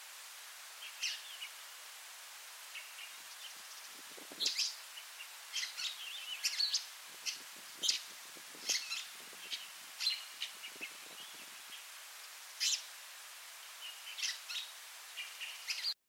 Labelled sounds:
Rock Martin (Ptyonoprogne fuligula)
- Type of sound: call
- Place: Willowmore, Western District, Eastern Cape, South Africa
- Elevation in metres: 950
- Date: 2017-09-15 12:30
- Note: Bird seen calling from a ledge on a cliff while another is flying up and down. Recorded at a near dry riverbed in the central Karoo